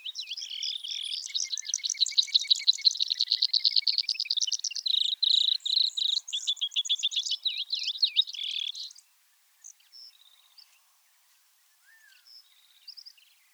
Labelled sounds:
Brewer's Sparrow (Spizella breweri)
- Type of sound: song